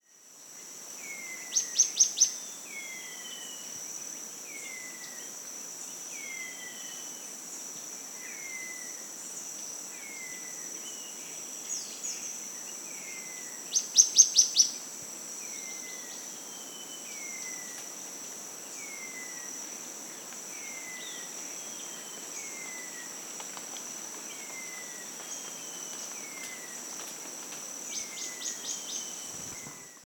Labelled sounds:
Plain Xenops (Xenops minutus)
- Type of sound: song
- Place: Porto Alegre camp -- Biological Dynamics of Forest Fragments Project, Brazil
- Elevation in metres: 150
- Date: 2018-07-19 09:16